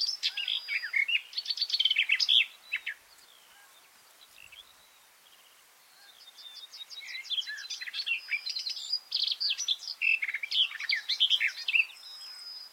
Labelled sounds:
Garden Warbler (Sylvia borin)
- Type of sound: song